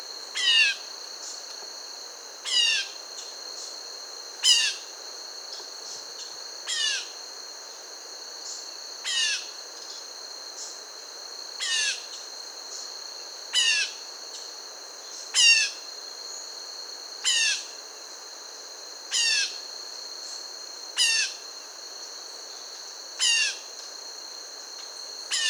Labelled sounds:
Grey Catbird (Dumetella carolinensis)
- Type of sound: call
- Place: La Nueva Esperanza, San Juan Bautista Valle Nacional, Oaxaca, Mexico
- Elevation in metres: 550
- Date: 2023-11-23 08:01